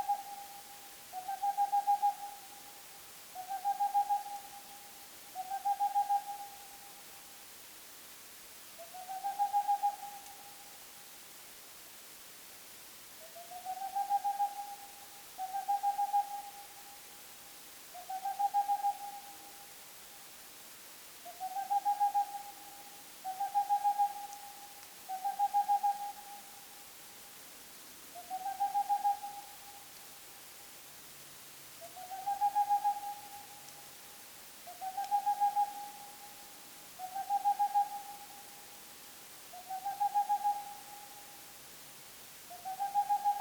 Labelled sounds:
Boreal Owl (Aegolius funereus)